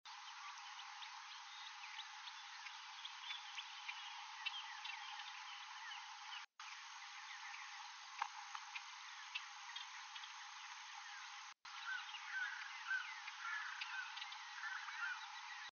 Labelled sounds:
Ticking Doradito (Pseudocolopteryx citreola)
- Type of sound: respuesta playback
- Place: Rincón Potrero, Santa Fe province, Argentina
- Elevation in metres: 0
- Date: 2012-09-29
- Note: Leiva y Bierig. in litt. DORADITO LIMÓN (Pseudocolopteryx citreola) EN LA PROVINCIA DE SANTA FE, ARGENTINA